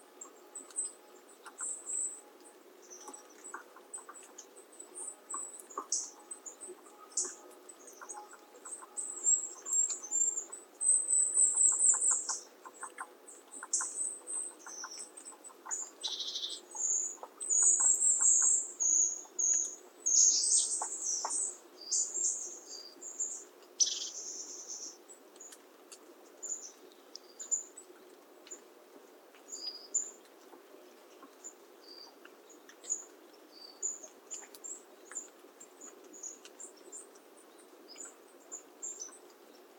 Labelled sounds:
Common Firecrest (Regulus ignicapilla)